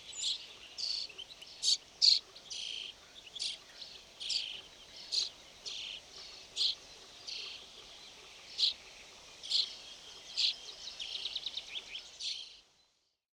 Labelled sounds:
Common Starling (Sturnus vulgaris)
- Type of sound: begging call